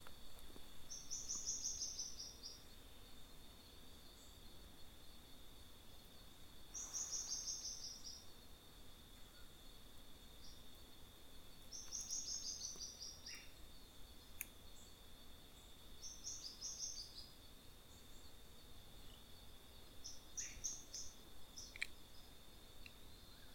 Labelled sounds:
Streaked Xenops (Xenops rutilans)
- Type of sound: song
- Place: Botucatu, São Paulo, Brazil
- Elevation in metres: 850
- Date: 2018-05-26 09:00